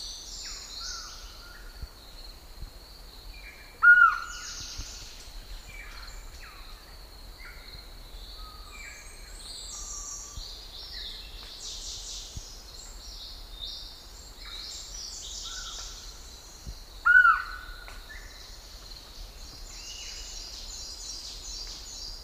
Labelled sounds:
Sao Tome Scops Owl (Otus hartlaubi)
- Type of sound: song
- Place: Monte Carmo, Sao Tome
- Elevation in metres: 130
- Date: 2016-08-12 17:05